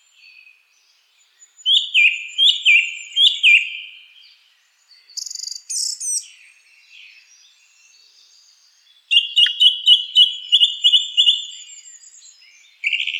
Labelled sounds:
Song Thrush (Turdus philomelos)
- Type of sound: song